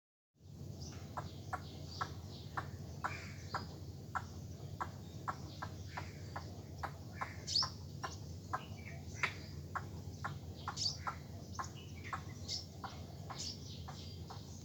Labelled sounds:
White-breasted Waterhen (Amaurornis phoenicurus)
- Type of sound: alarm call
- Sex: male
- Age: adult
- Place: Tree of Life Resort & Spa, Chokhlawas at Kacherawala, Jaipur, Rajasthan, India
- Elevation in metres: 440
- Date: 2020-08-18 11:00
- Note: A little time before recording these calls, I had seen a pair of White-breasted Waterhens with five chicks in foraging in dense shrubs. When I returned to the spot, the family had separated, with one adult on one side of a pathway and the rest of the family on the other side in the same bushes. I assumed that the clucking sounds were made because of me, but then I noticed two feral cats under a car parked near by. The waterhen which has separated from the family was most likely a male, as it was marginally bigger than the other individual, and the black on the back a bit more glossier. The clucking sounds made by the male were occasionally responded by faint clucking sounds by the female